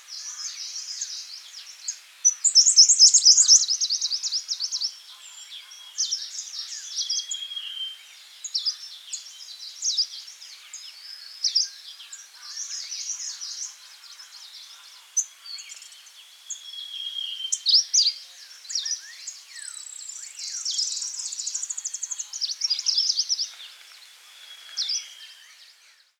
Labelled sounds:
Buff-barred Warbler (Phylloscopus pulcher)